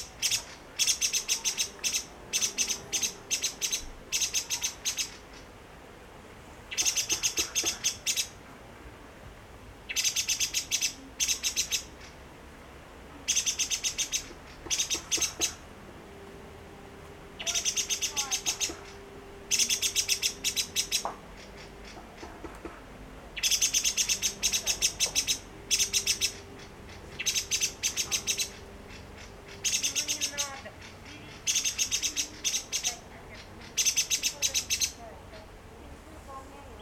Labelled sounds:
Song Thrush (Turdus philomelos)
- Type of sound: alarm call